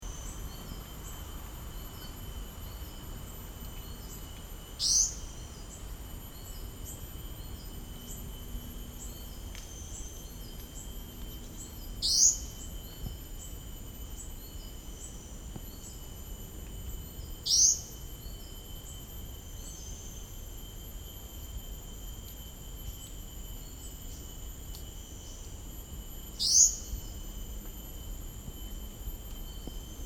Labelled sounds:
Scarlet-breasted Flowerpecker (Prionochilus thoracicus)
- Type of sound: call
- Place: Mersing (near Endau), Johor, Malaysia
- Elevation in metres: 50
- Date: 2016-03-25 11:18